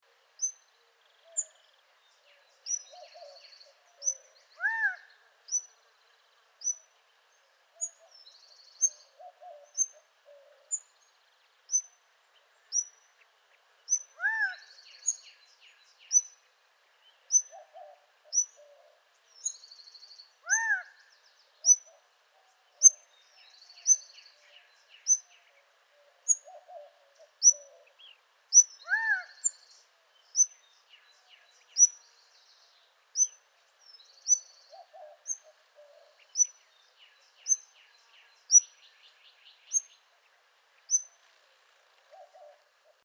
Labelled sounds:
Blue-throated Mountaingem (Lampornis clemenciae)
- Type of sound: song
- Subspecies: bessophilus
- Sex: male
- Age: adult
- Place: Portal, Arizona, United States
- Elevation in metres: 1400
- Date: 2020-05-24 08:35
- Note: from 4 m up inside a large juniper